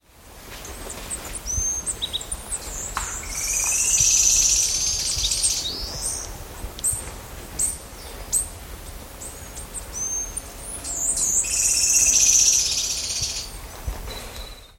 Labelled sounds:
Tepui Whitestart (Myioborus castaneocapilla)
- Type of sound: song
- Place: La Escalera, Bolívar, Venezuela
- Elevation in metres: 1400
- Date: 2015-02-09 09:00